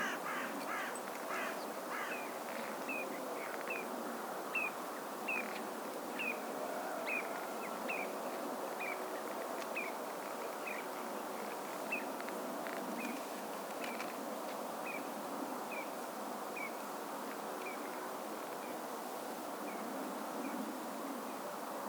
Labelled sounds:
Eurasian Dotterel (Charadrius morinellus)
- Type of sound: flight call
- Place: Kortrijk, West-Vlaanderen, Vlaanderen, Belgium
- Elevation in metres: 50
- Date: 2017-08-23 07:00